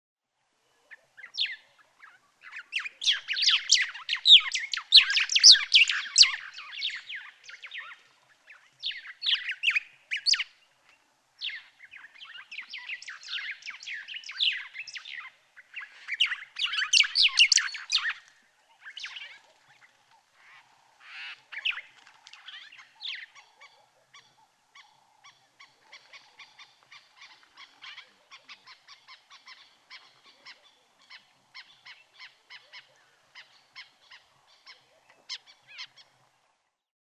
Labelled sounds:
White-browed Sparrow-Weaver (Plocepasser mahali)
- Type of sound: call, song
- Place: Erongo Wilderness Lodge, Namibia
- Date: 2016-11-12 6:00